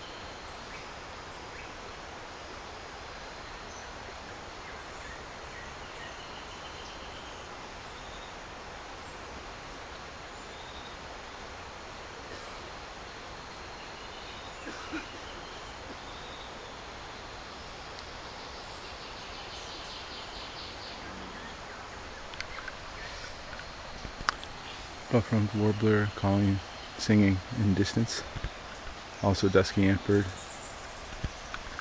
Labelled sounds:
Buff-rumped Warbler (Myiothlypis fulvicauda)
- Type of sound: song